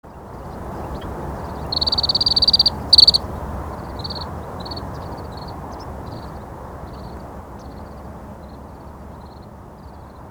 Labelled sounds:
Temminck's Stint (Calidris temminckii)
- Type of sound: flight call
- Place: Cheboksarskiy Rayon, Chuvashia, Russian Federation
- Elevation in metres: 80
- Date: 2019-08-13 07:00